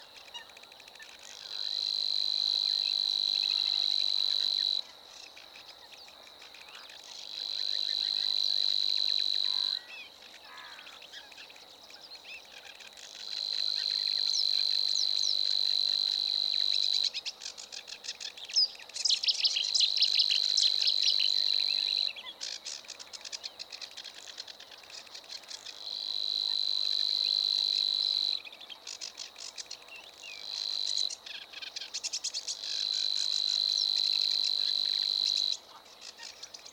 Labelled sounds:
Savi's Warbler (Locustella luscinioides)
- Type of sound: song
- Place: Saint-Vigor-d'Ymonville, Seine-Maritime, Normandie, France
- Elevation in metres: 0
- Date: 2019-04-21 07:30